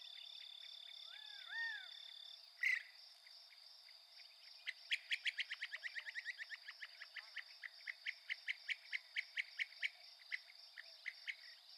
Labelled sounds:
Brown-crested Flycatcher (Myiarchus tyrannulus)
- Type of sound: call